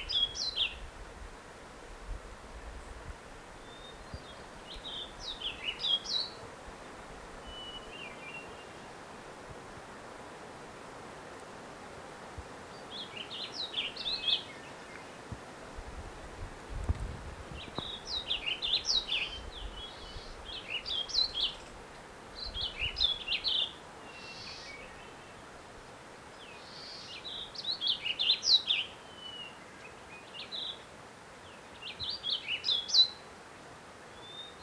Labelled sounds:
Warbling Vireo (Vireo gilvus)
- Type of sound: song